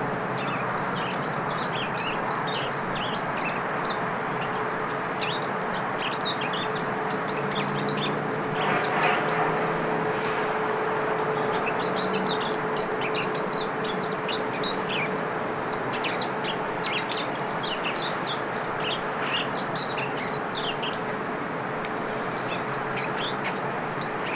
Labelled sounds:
Warbling Vireo (Vireo gilvus)